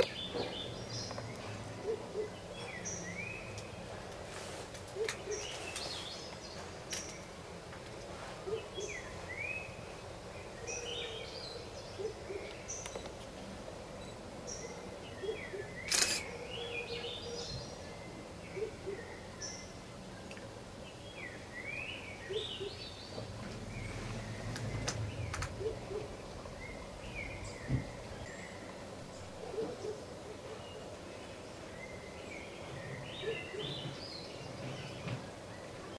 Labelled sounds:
Lesson's Motmot (Momotus lessonii)
- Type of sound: song